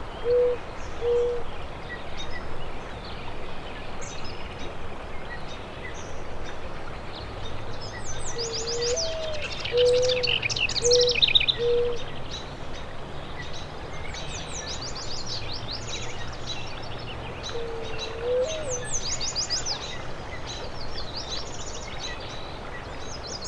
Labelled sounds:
Mourning Dove (Zenaida macroura)
- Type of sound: song